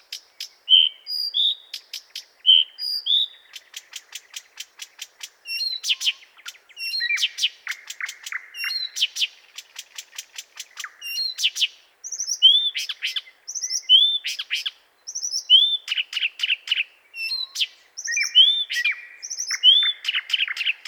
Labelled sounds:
Blyth's Reed Warbler (Acrocephalus dumetorum)
- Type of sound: song